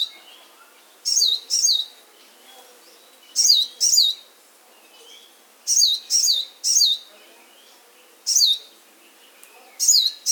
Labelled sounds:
Collared Sunbird (Hedydipna collaris)
- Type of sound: song